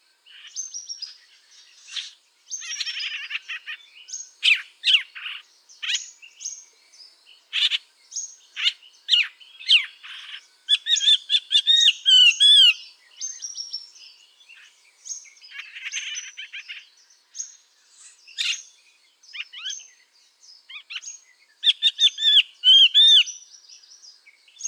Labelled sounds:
Black-winged Cuckooshrike (Lalage melaschistos)